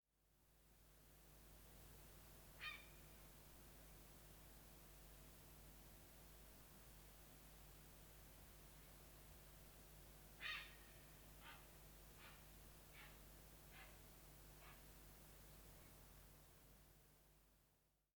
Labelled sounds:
Grey Heron (Ardea cinerea)
- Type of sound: flight call
- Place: Rùm, Highland Council, Scotland, United Kingdom
- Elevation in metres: 10
- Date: 2021-09-04 05:30